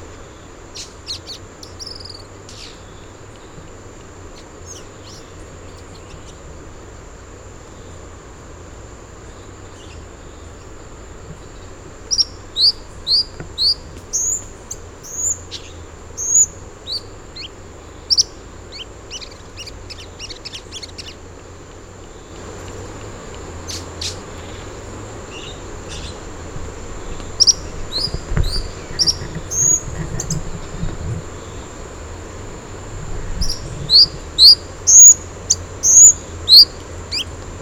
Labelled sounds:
Scaly-breasted Hummingbird (Phaeochroa cuvierii)
- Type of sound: song